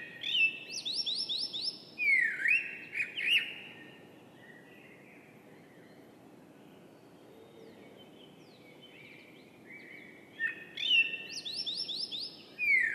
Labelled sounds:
Chinese Blackbird (Turdus mandarinus)